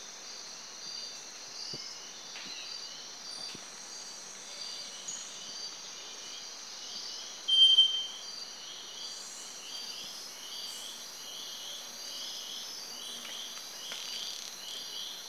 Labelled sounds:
Wing-banded Wren (Microcerculus bambla)
- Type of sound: song